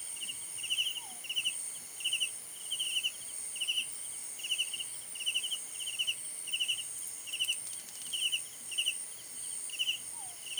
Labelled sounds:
Collared Scops Owl (Otus lettia)
- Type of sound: song
- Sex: male
- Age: adult
- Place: Song Phi Nong, Kaeng Krachan District, Phetchaburi, Thailand
- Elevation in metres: 110
- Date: 2023-11-24 04:30